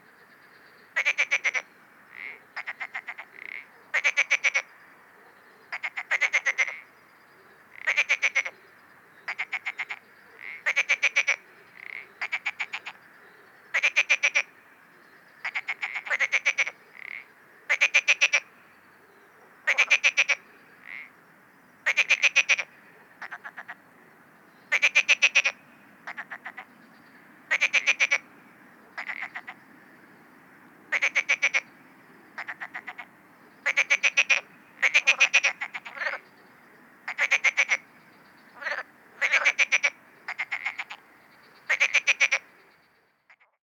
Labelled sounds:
Marsh Frog (Pelophylax ridibundus)
- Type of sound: advertisement call